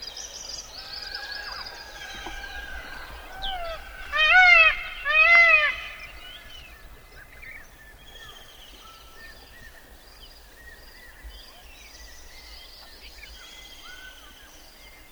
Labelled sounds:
Indian Peafowl (Pavo cristatus)
- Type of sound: song
- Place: Corbett NP, Uttaranchal, India
- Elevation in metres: 600